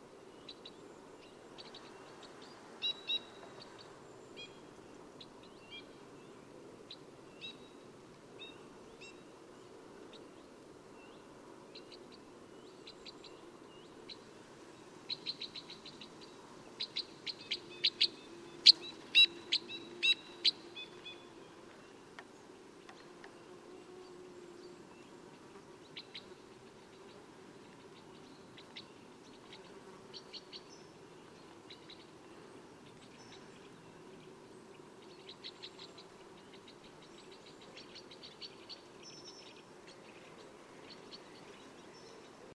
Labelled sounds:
Two-barred Crossbill (Loxia leucoptera)
- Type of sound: call